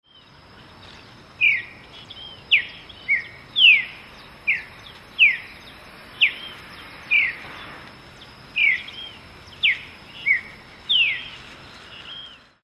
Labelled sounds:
Streaked Saltator (Saltator striatipectus)
- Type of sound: song
- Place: Corredor Ecológico La Dulcera // Sector La Bombonera, Pereira, Risaralda, Colombia
- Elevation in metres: 1400
- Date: 2019-02-19 05:30